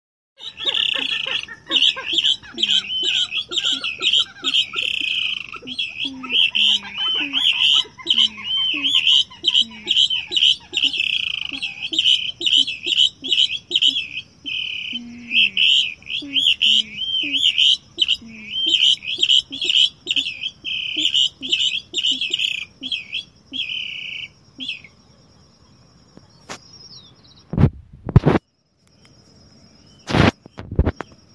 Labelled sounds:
Plumbeous Rail (Pardirallus sanguinolentus)
- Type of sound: song
- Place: Buenos Aires, Comuna 1, Buenos Aires, Argentina
- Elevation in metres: 0
- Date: 2018-11-25 10:30